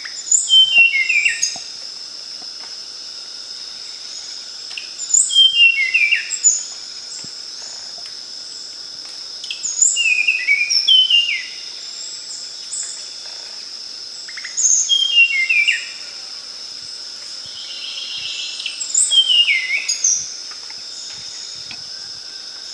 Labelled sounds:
Sulawesi Blue Flycatcher (Cyornis omissus)
- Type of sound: song